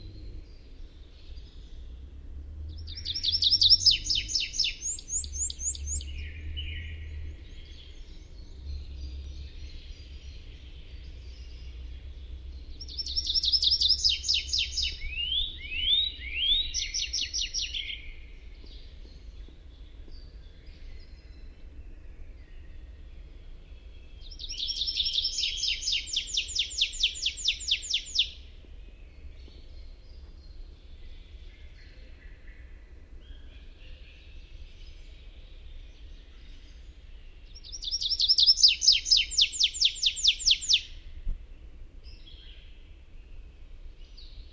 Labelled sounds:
Tree Pipit (Anthus trivialis)
- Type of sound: song